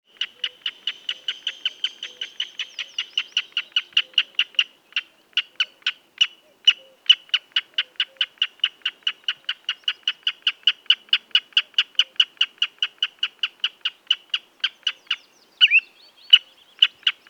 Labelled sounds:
Spotted Redshank (Tringa erythropus)
- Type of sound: alarm call
- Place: Soppero, Lappland, Sweden
- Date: 2010-06-19 02:30